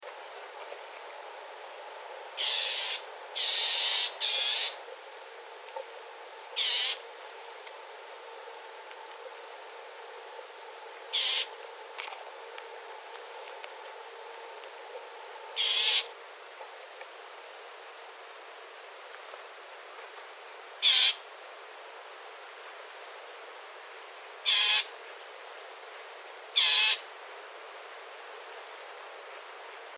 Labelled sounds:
Loggerhead Shrike (Lanius ludovicianus)
- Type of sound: begging call
- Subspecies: mearnsi
- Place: San Clemente Island, United States
- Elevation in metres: 110